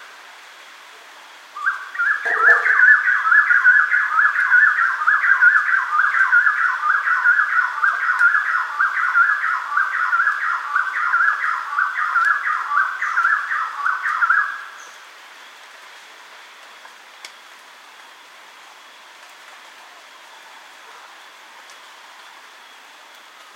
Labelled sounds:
Chestnut Wood Quail (Odontophorus hyperythrus)
- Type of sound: song